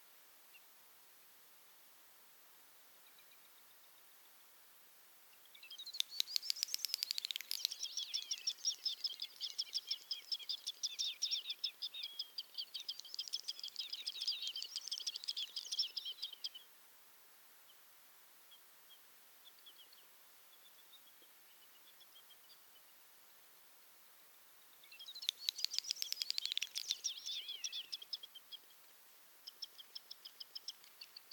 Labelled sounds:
Great Snipe (Gallinago media)
- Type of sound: song